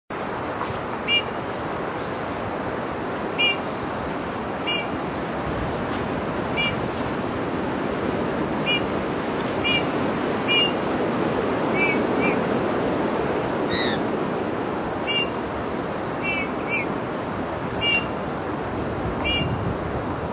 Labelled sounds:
Eurasian Bullfinch (Pyrrhula pyrrhula)
- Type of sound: call, subsong, trumpet call
- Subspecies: pyrrhula
- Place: Fairyhill, Denmark
- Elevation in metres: 37
- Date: 2005-01-20